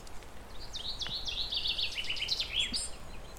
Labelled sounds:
Common Chaffinch (Fringilla coelebs)
- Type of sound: song
- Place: Val d'Aran, Lleida, Catalunya, Spain
- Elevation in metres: 1200
- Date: 2020-07-12 15:00